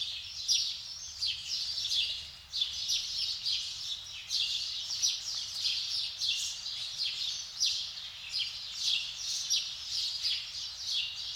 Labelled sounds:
House Sparrow (Passer domesticus)
- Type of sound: call